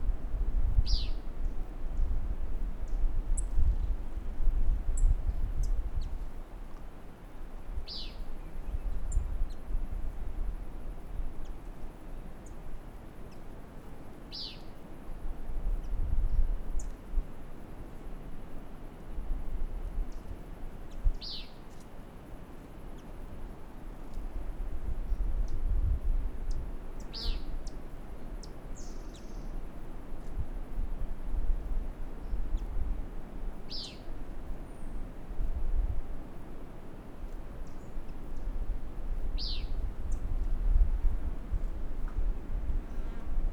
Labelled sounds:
Mountain Elaenia (Elaenia frantzii)
- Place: Villamaría, Caldas, Colombia
- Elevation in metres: 2600
- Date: 2021-01-23 09:30